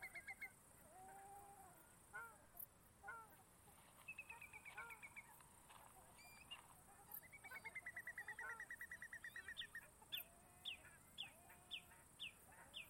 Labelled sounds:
Eurasian Whimbrel (Numenius phaeopus)
- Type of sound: call